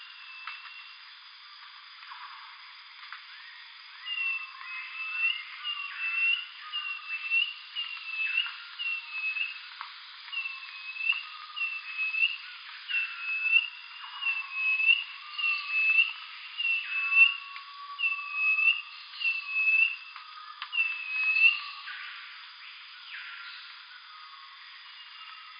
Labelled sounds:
Cinereous Mourner (Laniocera hypopyrra)
- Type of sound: song
- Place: Cocha Cashu Biological Station, Manu National Park, Peru
- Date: 2001-09-24